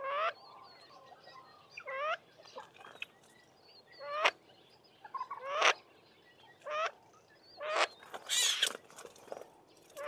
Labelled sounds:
Red-billed Teal (Anas erythrorhyncha)
- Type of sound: call